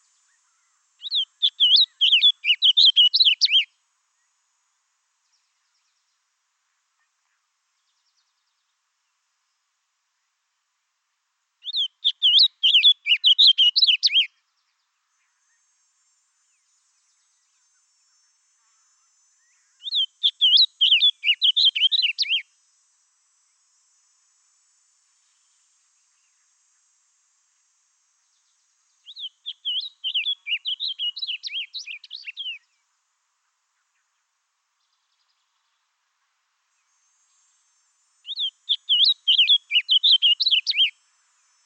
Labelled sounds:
Grey-crowned Yellowthroat (Geothlypis poliocephala)
- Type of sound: song